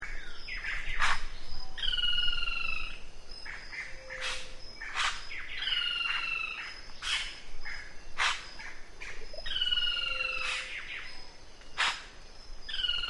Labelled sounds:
Crested Oropendola (Psarocolius decumanus)
- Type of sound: call
- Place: Manu Learning Center, Madre de Dios, Peru
- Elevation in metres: 500
- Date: 2011-06-05 05:55